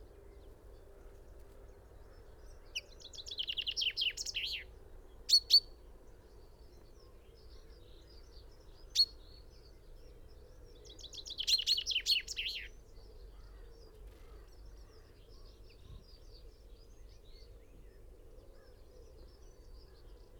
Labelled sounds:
Common Chaffinch (Fringilla coelebs)